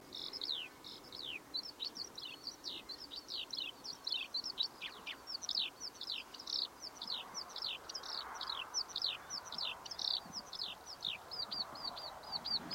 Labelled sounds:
Oriental Skylark (Alauda gulgula)
- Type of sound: song
- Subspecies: inopinata
- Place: Hainan Zangzuzizhizhou, Qinghai Sheng, China
- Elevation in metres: 3500
- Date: 2016-06-14 10:00